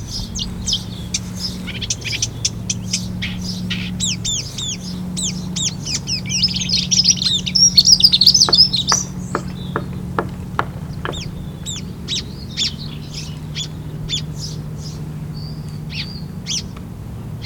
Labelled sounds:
Marsh Warbler (Acrocephalus palustris)
- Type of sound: song